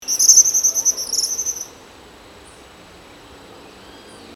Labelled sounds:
Tropical Kingbird (Tyrannus melancholicus)
- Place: Serra Caçador - Laurentino - Santa Catarina, Brazil
- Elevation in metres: 450
- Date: 2008-11-01 14:45